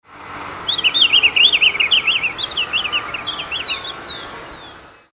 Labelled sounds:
Diademed Tanager (Stephanophorus diadematus)
- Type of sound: song
- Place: Las Cumbres, Maldonado, Uruguay
- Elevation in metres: 150